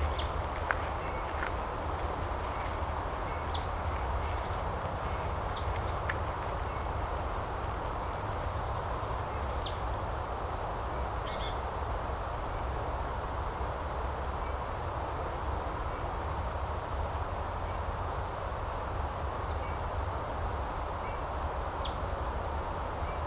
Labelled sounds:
Marsh Tit (Poecile palustris)
- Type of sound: call